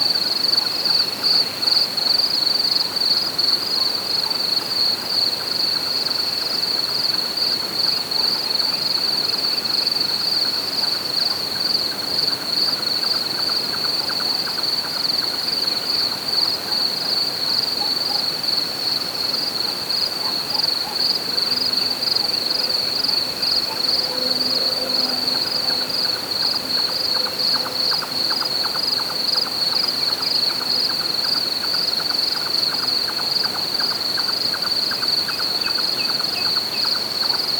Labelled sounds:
Red-necked Nightjar (Caprimulgus ruficollis)
- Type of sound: song
- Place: Santiago (near Tavira), Tavira, Faro, Portugal
- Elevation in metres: 10
- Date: 2019-05-09 04:02